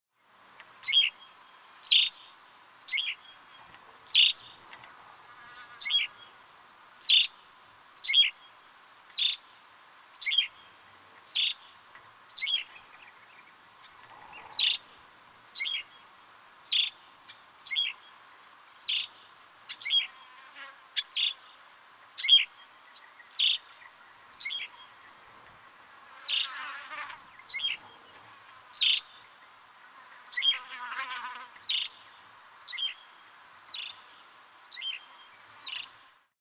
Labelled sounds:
Nicholson's Pipit (Anthus nicholsoni)
- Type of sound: song
- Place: Spreethoogte Pass, Namibia
- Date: 2016-11-07 9:00